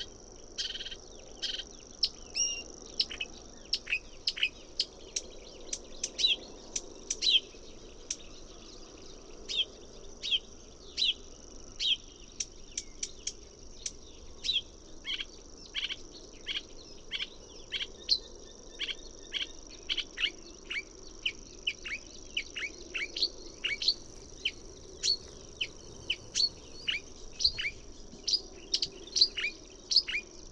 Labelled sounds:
Marsh Warbler (Acrocephalus palustris)